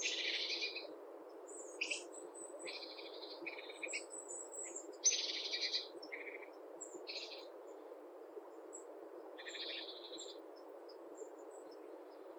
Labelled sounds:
Great Tit (Parus major)